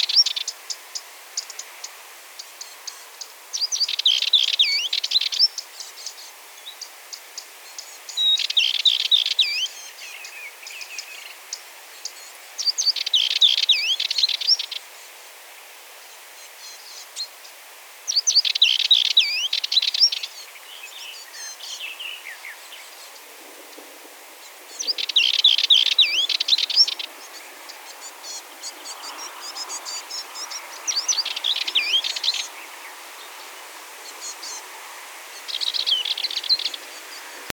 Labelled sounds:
Dartford Warbler (Curruca undata)
- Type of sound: song